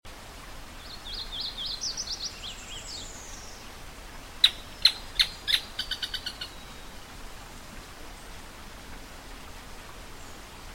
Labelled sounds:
Canebrake Groundcreeper (Clibanornis dendrocolaptoides)
- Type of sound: song
- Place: Rio do Mato, ZA do Parque Nacional das Araucárias, Ponte Serrada, Santa Catarina, Brazil
- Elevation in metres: 990